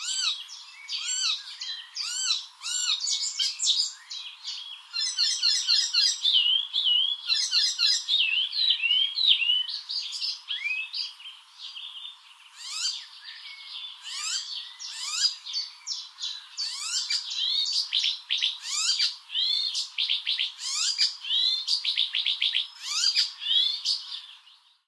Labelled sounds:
Icterine Warbler (Hippolais icterina)
- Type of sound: song